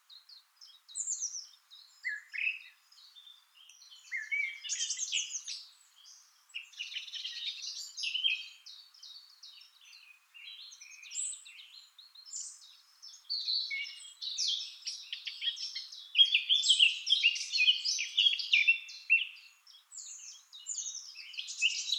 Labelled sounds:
Eurasian Blackcap (Sylvia atricapilla)
- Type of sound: song